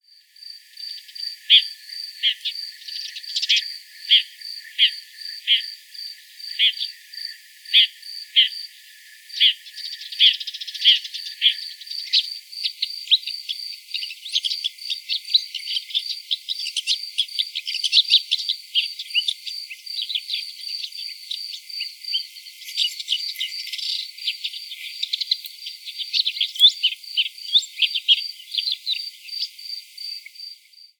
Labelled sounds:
Red-backed Shrike (Lanius collurio)
- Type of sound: call, song
- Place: Albertirsa, Ceglédi, Pest County, Hungary
- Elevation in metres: 150
- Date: 2013-05-09 16:51
- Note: In some shrubs near a hughe Merops apiaster breeding colony in a loess slope